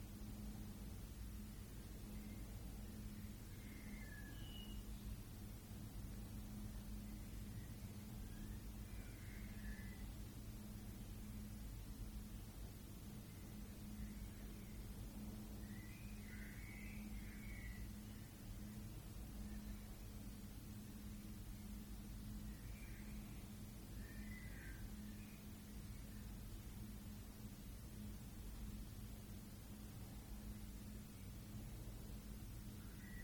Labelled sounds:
Common Blackbird (Turdus merula)
- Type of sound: song